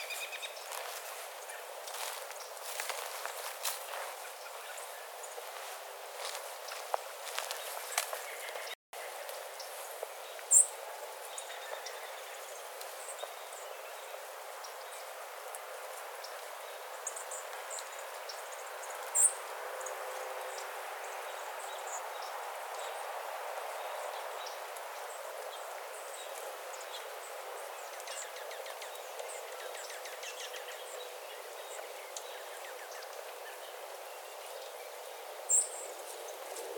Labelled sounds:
Chipping Sparrow (Spizella passerina)
- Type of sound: flight call
- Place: Sandy Hook, Monmouth Co., NJ, United States
- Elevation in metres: 0
- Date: 2021-11-25 07:00